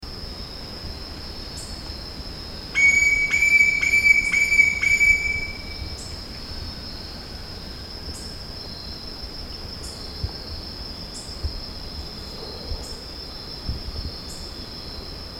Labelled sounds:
Ringed Woodpecker (Celeus torquatus)
- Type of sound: song
- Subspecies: tinnunculus
- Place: RPPN Estação Veracel, Porto Seguro-BA, Bahia, Brazil
- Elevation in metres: 80
- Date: 2022-06-28 07:00